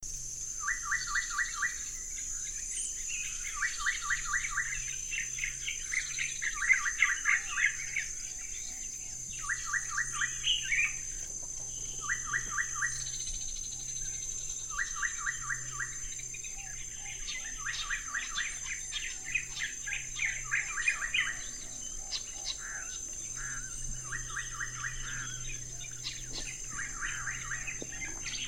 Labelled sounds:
Doherty's Bushshrike (Telophorus dohertyi)
- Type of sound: song
- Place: Ruhija, Bwindi Impenetrable Forest, Kisoro, Western Region, Uganda
- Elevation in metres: 2400
- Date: 2020-03-03 17:00